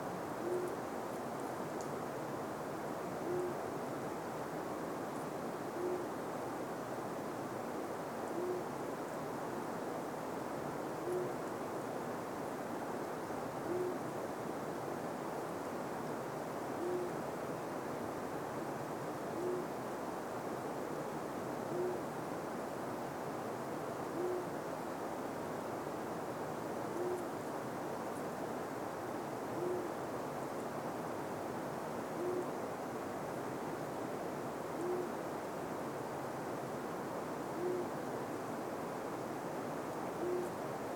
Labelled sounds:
Long-eared Owl (Asio otus)
- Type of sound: song